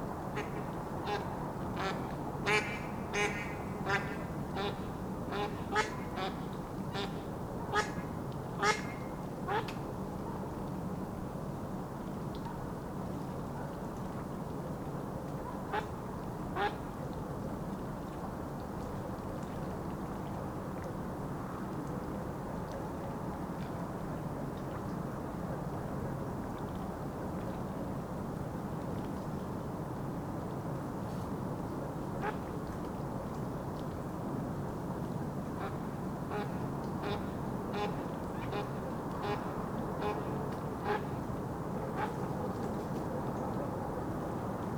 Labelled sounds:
Mallard (Anas platyrhynchos)
- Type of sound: call